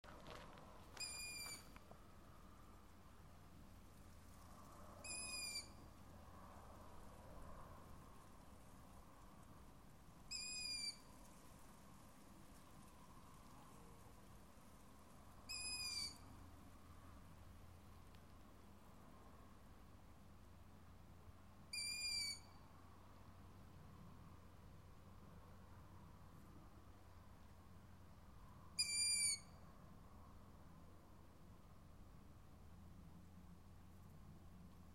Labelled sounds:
Long-eared Owl (Asio otus)
- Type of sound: call
- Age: juvenile
- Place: Juta, Kaposvári, Somogy County, Hungary
- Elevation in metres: 20
- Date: 2017-06-17 21:00
- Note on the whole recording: Owl on the tree